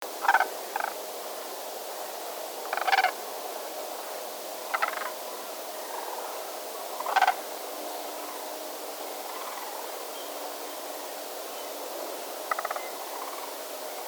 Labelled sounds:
Sandhill Crane (Antigone canadensis)
- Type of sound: call
- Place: NW Oak Island Rd, Sauvie Island, Multnomah County, Oregon, United States
- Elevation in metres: 10
- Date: 2019-11-06 11:34